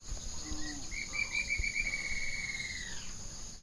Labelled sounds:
Straight-billed Woodcreeper (Dendroplex picus)
- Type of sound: song
- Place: El Bagre, Antioquia, Colombia
- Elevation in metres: 30
- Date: 2013-12-15 10:29